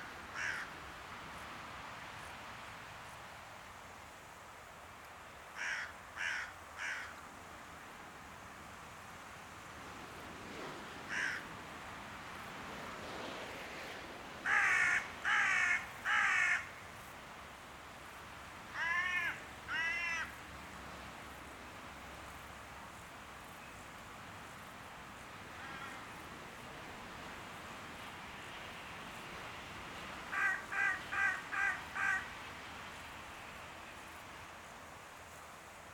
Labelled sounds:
Carrion Crow (Corvus corone)
- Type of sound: call